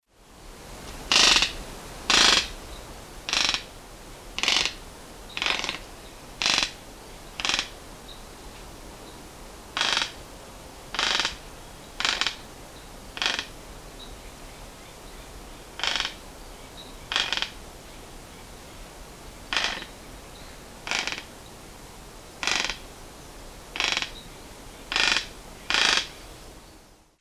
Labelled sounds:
Black-billed Mountain Toucan (Andigena nigrirostris)
- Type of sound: call
- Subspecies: spilorhynchus
- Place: Finca Yerbabuenal (sobre Toche), canon del rio Toche, Tolima, Colombia
- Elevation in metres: 2500
- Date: 1998-10-01